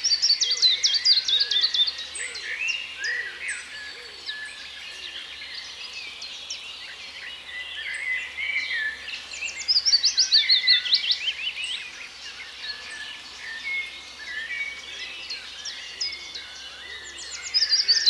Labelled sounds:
Willow Warbler (Phylloscopus trochilus)